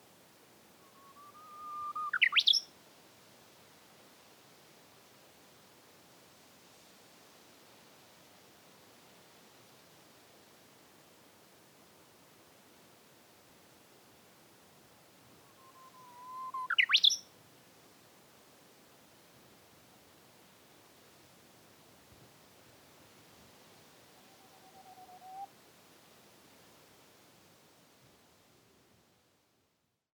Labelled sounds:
Manchurian Bush Warbler (Horornis canturians)